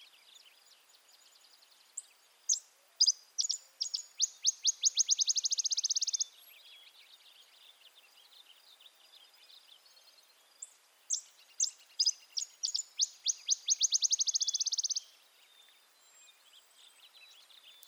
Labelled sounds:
Botteri's Sparrow (Peucaea botterii)
- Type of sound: song